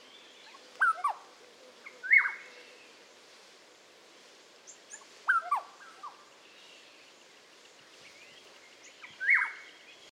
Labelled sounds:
Black-headed Oriole (Oriolus larvatus)
- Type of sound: song